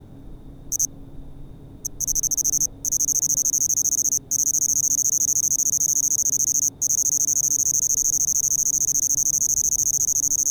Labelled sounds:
Svercus palmetorum
- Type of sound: calling song
- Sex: male
- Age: adult
- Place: Fluminimaggiore, South Sardinia, Sardinia, Italy
- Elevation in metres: 20
- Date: 2013-08-08 22:00